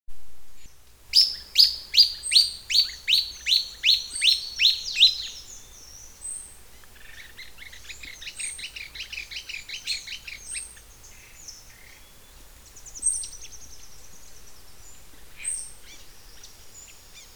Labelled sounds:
Olivaceous Woodcreeper (Sittasomus griseicapillus)
- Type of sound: call, song
- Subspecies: sylviellus
- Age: adult
- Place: Road to Remanso, Lençóis, Chapada Diamantina, BA, Brazil
- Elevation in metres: 480
- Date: 2020-08-24 08:30